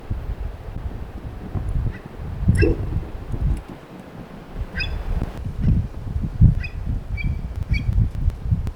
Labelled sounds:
Brazilian Merganser (Mergus octosetaceus)
- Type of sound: call
- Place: Alto Paraíso de Goiás, Alto Paraíso de Goiás, Goiás, Brazil
- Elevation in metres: 1200
- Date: 2021-06-24 10:52